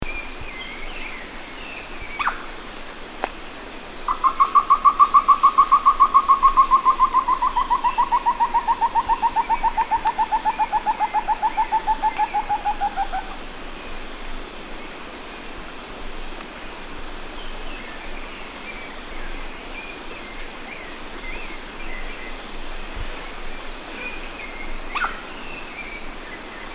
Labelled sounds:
Stresemann's Bristlefront (Merulaxis stresemanni)
- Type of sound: canto
- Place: Mata do Passarinho, Macarani-BA, Bahia, Brazil
- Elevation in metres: 680
- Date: 2016-01-01 07:20